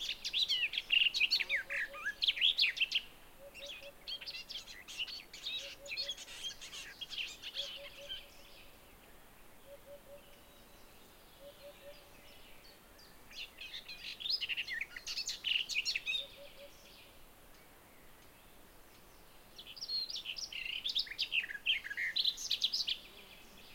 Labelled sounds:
Garden Warbler (Sylvia borin)
- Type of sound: song